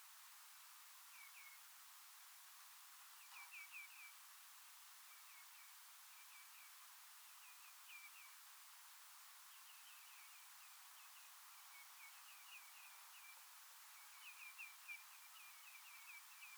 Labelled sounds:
Common Greenshank (Tringa nebularia)